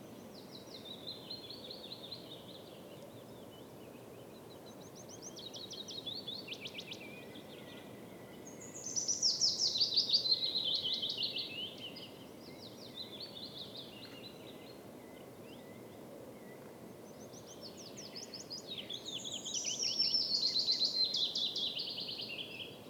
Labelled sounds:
Willow Warbler (Phylloscopus trochilus)
- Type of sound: song